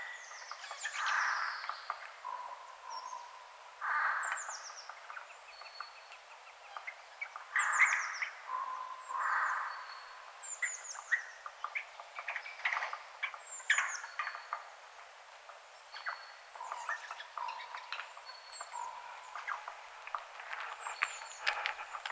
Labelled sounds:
Eurasian Jay (Garrulus glandarius)